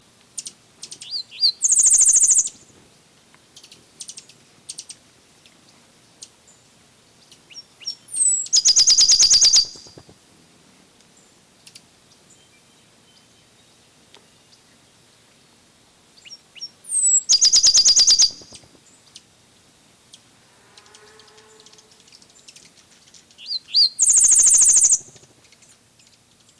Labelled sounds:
Collared Towhee (Pipilo ocai)
- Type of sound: song
- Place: Valle Nacional road, Oaxaca, Mexico
- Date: 2001-03-19 13:00
- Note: ID certainty 100%. (Archiv. tape 124 side B track 24 seq. B)